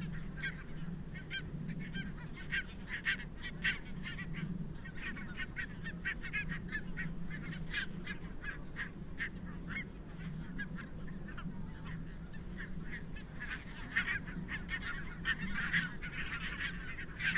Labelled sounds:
Barnacle Goose (Branta leucopsis)